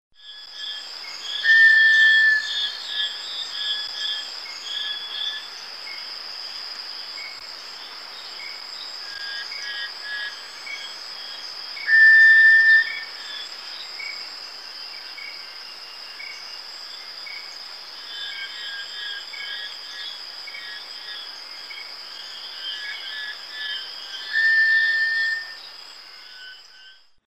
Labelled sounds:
Black Solitaire (Entomodestes coracinus)
- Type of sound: song
- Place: Nariño: E of Junín, Colombia
- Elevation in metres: 1150